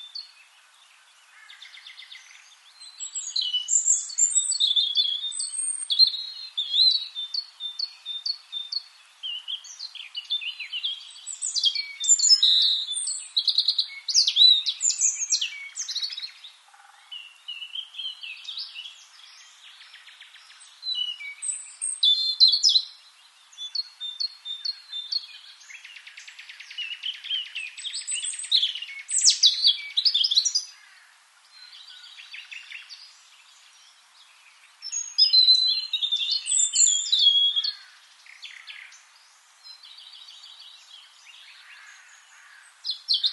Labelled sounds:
European Robin (Erithacus rubecula)
- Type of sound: song